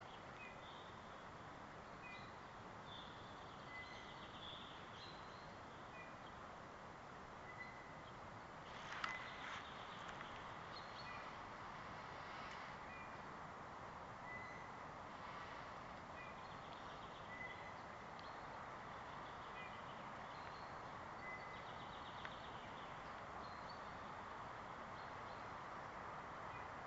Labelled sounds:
Eurasian Bullfinch (Pyrrhula pyrrhula)
- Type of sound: song
- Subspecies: pyrrhula
- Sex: male
- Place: Gornomariyskiy rayon, Mari El Republic, Russian Federation
- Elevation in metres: 80
- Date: 2013-04-29 18:30